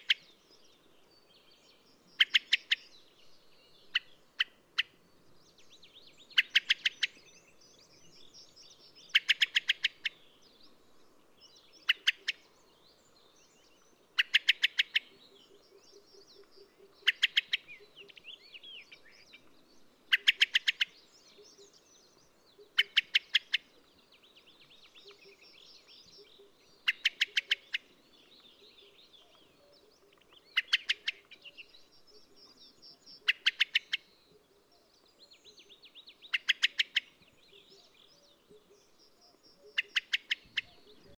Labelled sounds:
Red-throated Thrush (Turdus ruficollis)
- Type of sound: call